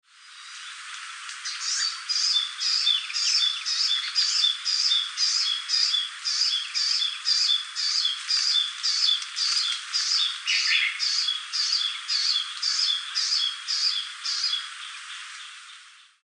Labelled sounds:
Collared Sunbird (Hedydipna collaris)
- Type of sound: call
- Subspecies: garguensis
- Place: Gwassi Hills, Kenya
- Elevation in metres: 2100
- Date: 2015-10-28 10:10
- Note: Fairly typical song